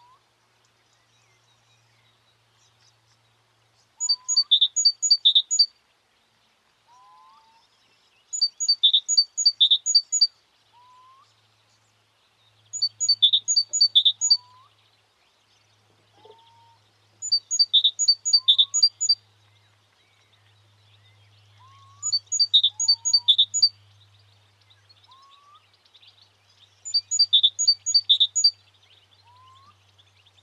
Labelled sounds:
Great Tit (Parus major)
- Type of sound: song